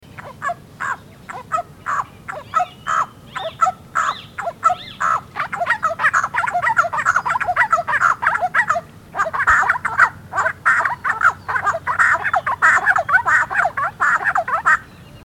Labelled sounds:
Giant Wren (Campylorhynchus chiapensis)
- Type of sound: duet, song, song and duet
- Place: Puerto Arista, Chiapas, Mexico
- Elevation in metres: 7
- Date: 2005-12-18 10:30